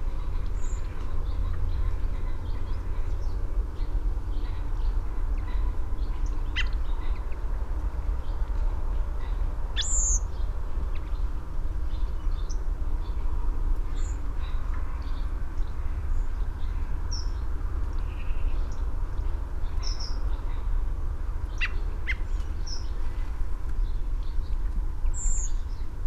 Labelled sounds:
Redwing (Turdus iliacus)